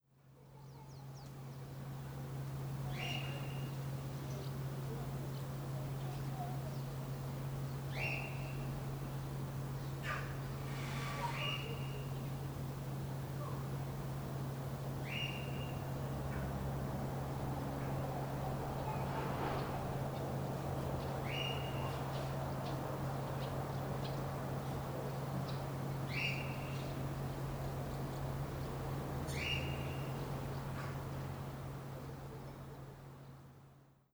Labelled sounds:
Cockatiel (Nymphicus hollandicus)
- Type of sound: call
- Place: Sant'Egidio alla Vibrata, TE, Italy
- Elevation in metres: 240
- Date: 2018-08-10 10:00
- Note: An escapee calling from the rooftop of a building, flown away after few seconds